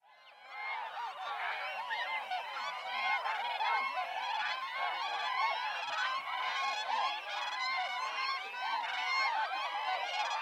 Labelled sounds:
Siberian Crane (Leucogeranus leucogeranus)
- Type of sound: call
- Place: Nanchang Shi, Jiangxi Sheng, China
- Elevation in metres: 10
- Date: 2017-12-25 16:30